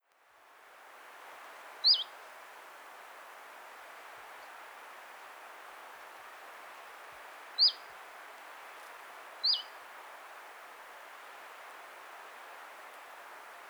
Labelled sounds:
Common Chiffchaff (Phylloscopus collybita)
- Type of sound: call
- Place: Kalana, Hiiumaa vald, Hiiu maakond, Estonia
- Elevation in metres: 0
- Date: 2020-05-03 20:00
- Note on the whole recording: Sweo-type